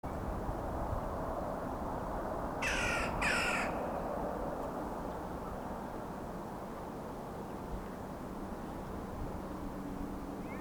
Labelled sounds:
Western Jackdaw (Coloeus monedula)
- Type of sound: flight call
- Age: adult
- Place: Cheboksary, Gorod Cheboksary, Chuvashia, Russian Federation
- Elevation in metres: 150
- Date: 2020-04-19 12:00